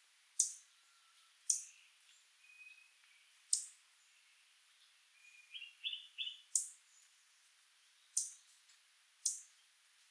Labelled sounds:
Asian Stubtail (Urosphena squameiceps)
- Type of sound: call